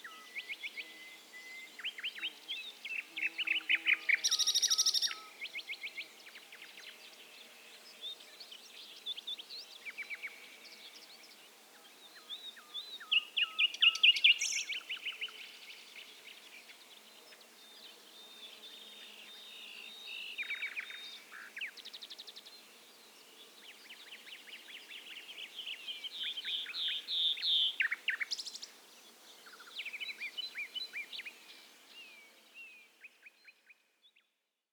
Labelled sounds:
Common Nightingale (Luscinia megarhynchos)
- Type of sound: song